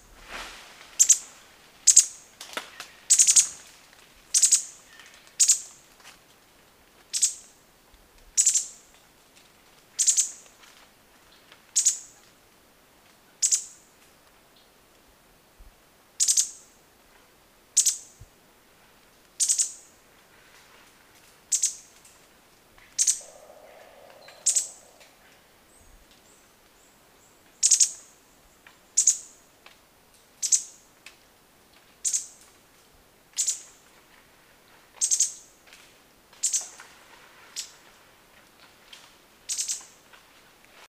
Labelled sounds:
Sharp-tailed Streamcreeper (Lochmias nematura)
- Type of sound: call